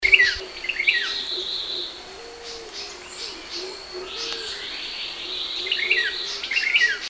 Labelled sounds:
White-bellied Wren (Uropsila leucogastra)
- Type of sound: song
- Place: Tikal National Park, old airstrip, Peten, Guatemala
- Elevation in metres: 240
- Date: 2013-03-11 07:30
- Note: Moving through thick understory next to the old airstrip